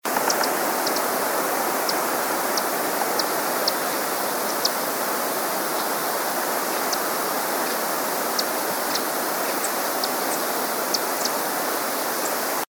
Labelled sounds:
Slender-tailed Woodstar (Microstilbon burmeisteri)
- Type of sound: call
- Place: El Chuchial, Santa Cruz dept., Bolivia
- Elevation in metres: 1150
- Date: 1999-08-15 09:30
- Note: Natural calls of foraging bird at Asteraceae shrubs (3m tall with leathery leaves and white flowers) along road in semi-deciduous valley. Sex and plumage of bird on recording not noted